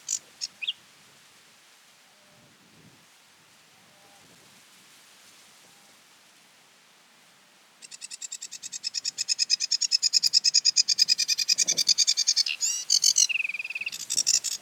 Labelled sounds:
Sedge Warbler (Acrocephalus schoenobaenus)
- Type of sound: song